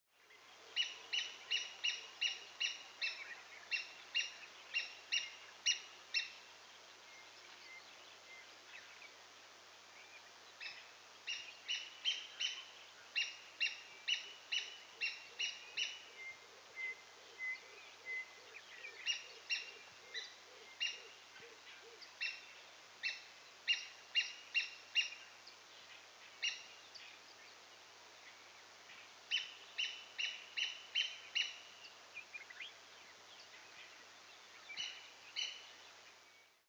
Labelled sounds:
Crowned Hornbill (Lophoceros alboterminatus)
- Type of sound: call
- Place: Ithala Game Reserve, Pongola district, KwaZulu-Natal, South Africa
- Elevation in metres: 1000
- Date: 1995-09-10 06:00
- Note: Call notes of a single bird perched in canopy of a large tree in forest on the lower slope of the valley. Original analogue recording converted to digital. Recording modified slightly, using high pass and low pass filtering, as well as slight amplification